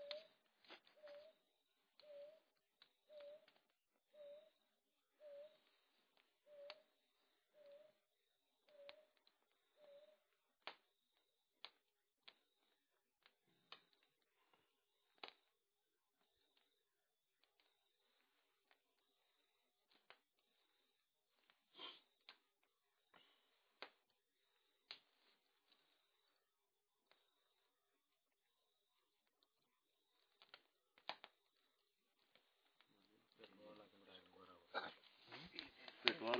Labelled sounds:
Brown Hawk-Owl (Ninox scutulata)
- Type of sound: call
- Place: Khargone, Madhya Pradesh, India
- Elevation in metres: 500
- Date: 2018-02-23